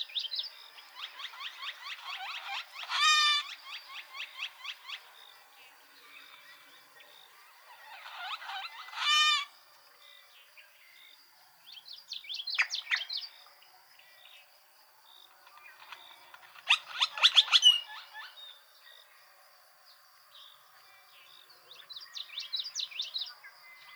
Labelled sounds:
Great-tailed Grackle (Quiscalus mexicanus)
- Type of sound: song